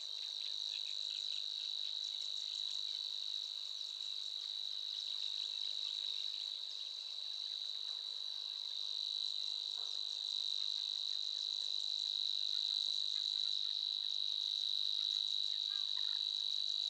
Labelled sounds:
Savi's Warbler (Locustella luscinioides)
- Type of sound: song